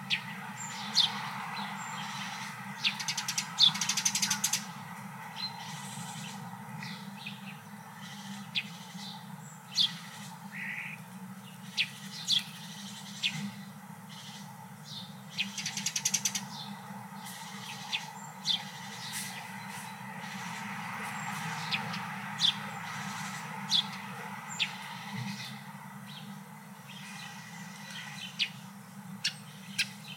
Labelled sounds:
Eurasian Tree Sparrow (Passer montanus)